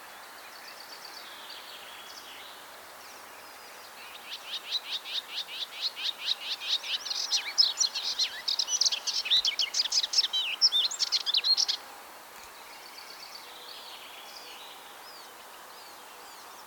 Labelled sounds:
Melodious Warbler (Hippolais polyglotta)
- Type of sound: song